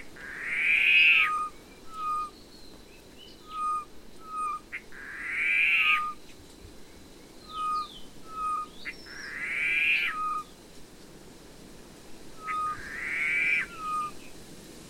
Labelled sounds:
Albertine Sooty Boubou (Laniarius holomelas)
- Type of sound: duet